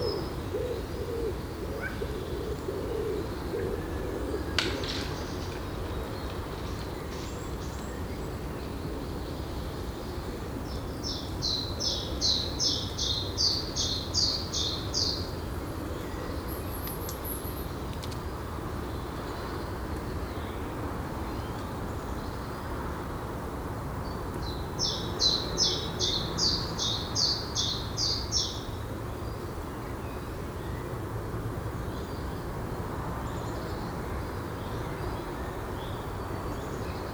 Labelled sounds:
Lady Amherst's Pheasant (Chrysolophus amherstiae)
- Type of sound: call